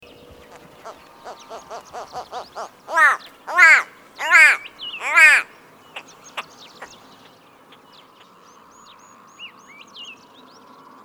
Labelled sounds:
White-bellied Go-away-bird (Crinifer leucogaster)
- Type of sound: call
- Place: Road past Engikaret, Monduli, Arusha Region, Tanzania
- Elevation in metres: 1400
- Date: 2017-11-13 06:13